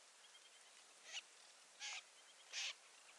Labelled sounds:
Common Snipe (Gallinago gallinago)
- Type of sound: flight call
- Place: Lawki Swamp, Biebrza NP, Gm. Trzcianne, moniecki, podlaskie, Poland
- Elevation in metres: 100
- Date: 2020-06-21 05:30